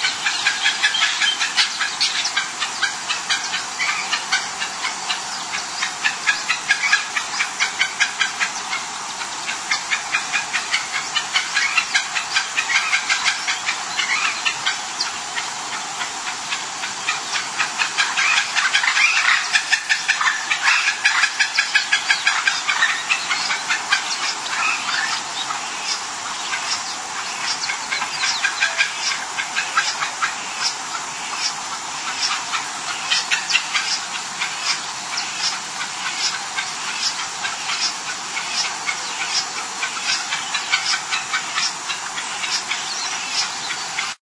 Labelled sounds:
Grey-cowled Wood Rail (Aramides cajaneus)
- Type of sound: call